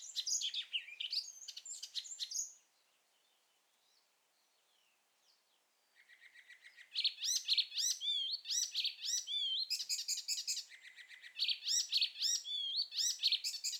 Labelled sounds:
Icterine Warbler (Hippolais icterina)
- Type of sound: song